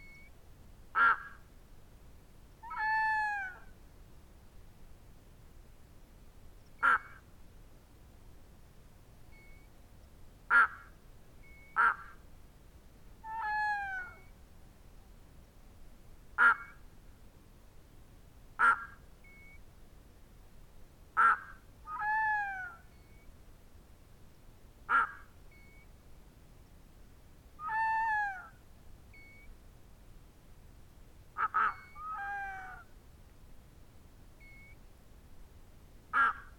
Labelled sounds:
Red-throated Loon (Gavia stellata)
- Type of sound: alarm call